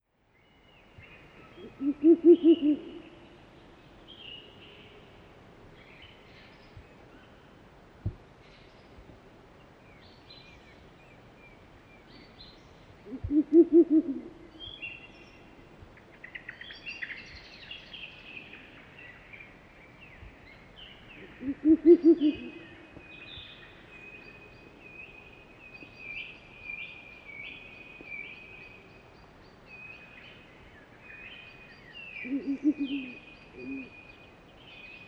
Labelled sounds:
Ural Owl (Strix uralensis)
- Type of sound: song
- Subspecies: liturata
- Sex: male
- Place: Pala, Kuusalu Parish, Harju maakond, Estonia
- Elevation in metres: 80
- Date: 2021-04-28 21:30
- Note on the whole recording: Staccato hoots - "Hu hu hu hu hu". LPF HPF NR